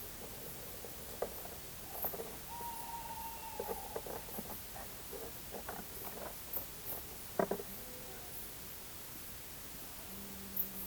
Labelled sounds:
Tawny Owl (Strix aluco)
- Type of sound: song